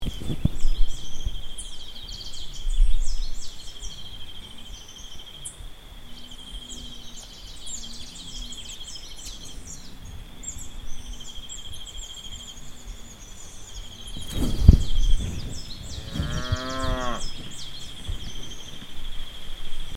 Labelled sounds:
Blue-necked Tanager (Stilpnia cyanicollis)
- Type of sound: song
- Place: Ebéjico, Antioquia, Colombia
- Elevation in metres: 1100
- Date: 2017-06-30 09:00
- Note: Same male as XC454478